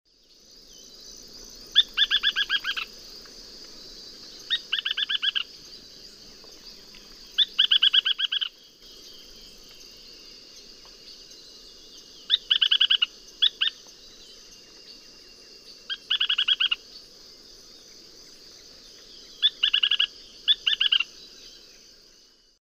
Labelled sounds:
Dark-breasted Spinetail (Synallaxis albigularis)
- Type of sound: song
- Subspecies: rodolphei
- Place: Napo: Río Hollín 17 road km NE Archidona, Ecuador
- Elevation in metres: 750
- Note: Moore et al. 2013: Bird Sounds of Ecuador DVD Agitated bird?